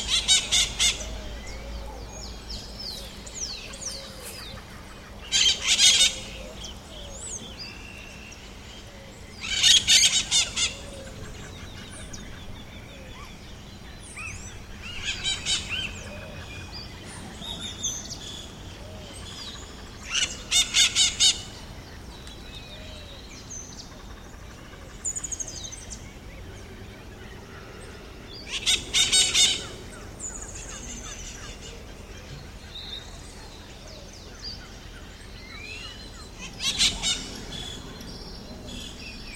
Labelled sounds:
Finsch's Parakeet (Psittacara finschi)
- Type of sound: call